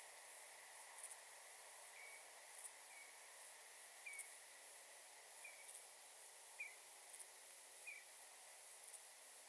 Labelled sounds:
Eurasian Dotterel (Charadrius morinellus)
- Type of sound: nocturnal flight call
- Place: Saint-Pavace, Sarthe, Pays de la Loire, France
- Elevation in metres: 50
- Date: 2020-08-24 02:00